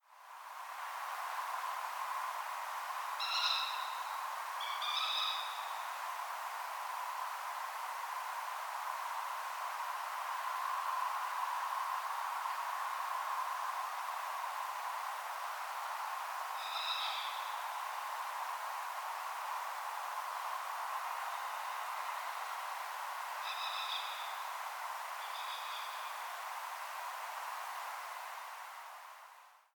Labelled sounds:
Common Moorhen (Gallinula chloropus)
- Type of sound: nocturnal flight call
- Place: Stockholm, Stockholm Municipality, Stockholms län, Sweden
- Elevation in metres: 40
- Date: 2020-05-25 00:30